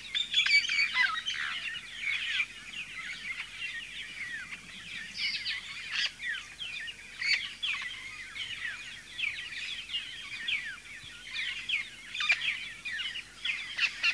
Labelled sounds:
Red-lored Amazon (Amazona autumnalis)
- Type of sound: call